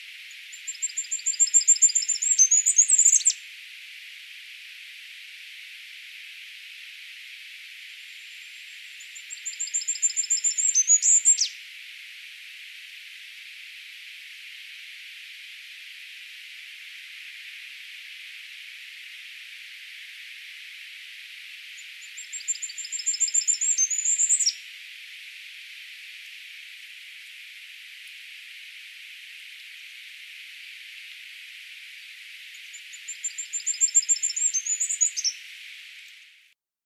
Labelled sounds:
Goldcrest (Regulus regulus)
- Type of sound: song
- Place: Asco, Haute-Corse, Corsica, France
- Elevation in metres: 1100
- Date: 2015-05-11 15:30